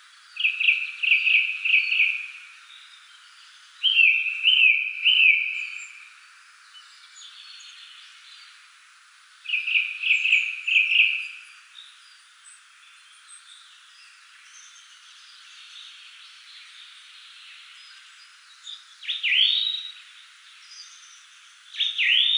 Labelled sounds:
Song Thrush (Turdus philomelos)